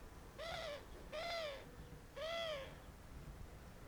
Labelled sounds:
Eurasian Collared Dove (Streptopelia decaocto)
- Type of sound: call
- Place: Gmina Krzemieniewo (near Bojanice), leszczyński, Wielkopolskie, Poland
- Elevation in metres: 100
- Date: 2020-08-29 13:00
- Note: Small orchard in small village adjacent to farmland. Recorder Zoom H1N